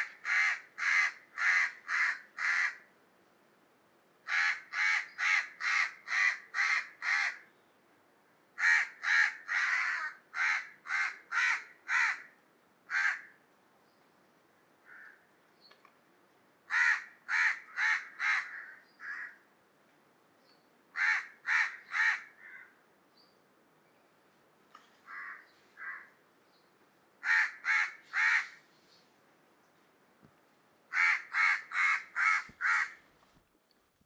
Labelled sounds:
House Crow (Corvus splendens)
- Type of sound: call